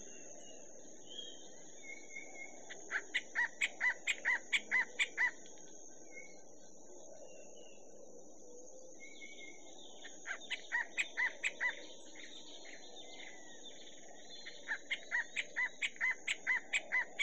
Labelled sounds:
Jet Antbird (Cercomacra nigricans)
- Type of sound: song